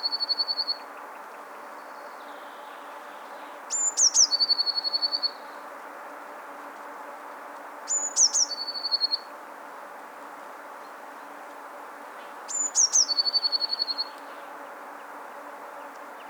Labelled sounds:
Eurasian Blue Tit (Cyanistes caeruleus)